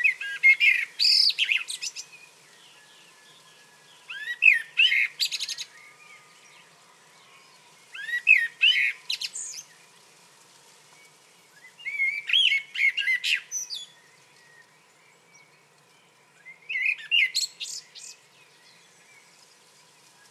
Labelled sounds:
Common Blackbird (Turdus merula)
- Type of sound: song